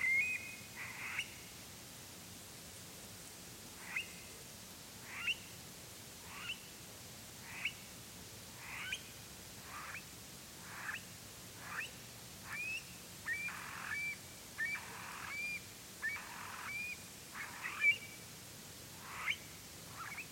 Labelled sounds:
Eurasian Stone-curlew (Burhinus oedicnemus)